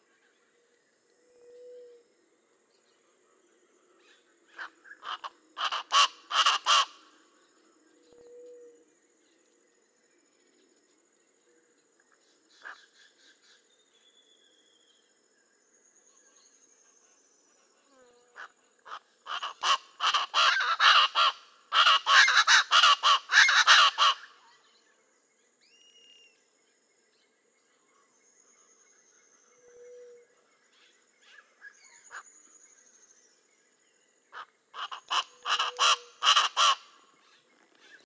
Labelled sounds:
Speckled Chachalaca (Ortalis guttata)